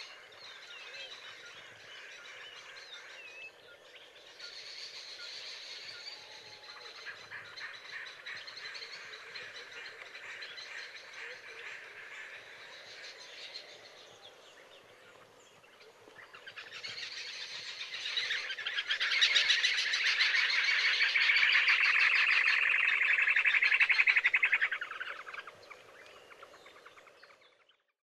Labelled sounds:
Brown Babbler (Turdoides plebejus)